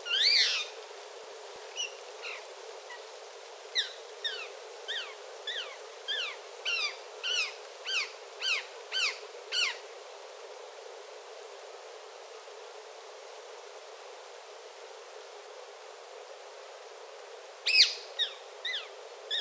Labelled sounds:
Rose-ringed Parakeet (Psittacula krameri)
- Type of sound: song